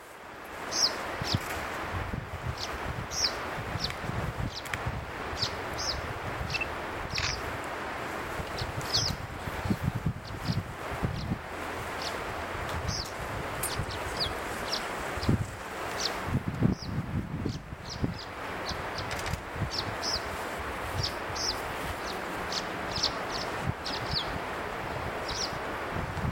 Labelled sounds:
Brown-bellied Swallow (Orochelidon murina)
- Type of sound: call, flight call
- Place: La Mucuy, Sierra Nevada NP, Merida, Venezuela
- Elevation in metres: 1700
- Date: 2007-03-16 00:00